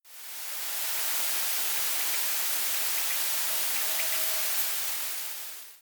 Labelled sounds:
Common Quail (Coturnix coturnix)
- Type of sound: flight call, nocturnal flight call
- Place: Tarnos, Landes, Nouvelle-Aquitaine, France
- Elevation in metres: 40
- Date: 2019-06-20 01:15
- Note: Filters use : high pass filter : 1000kHz - 12 dB, amplify : 15dB, fade in, fade out